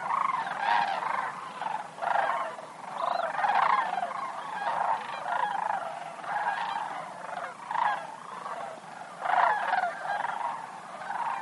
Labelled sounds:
Sandhill Crane (Antigone canadensis)
- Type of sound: call